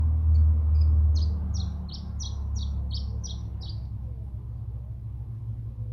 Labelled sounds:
Canary Islands Chiffchaff (Phylloscopus canariensis)
- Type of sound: song
- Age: adult
- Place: El Velo (near La Orotava), Santa Cruz de Tenerife, Canarias, Spain
- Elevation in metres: 1000
- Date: 2022-06-12 18:00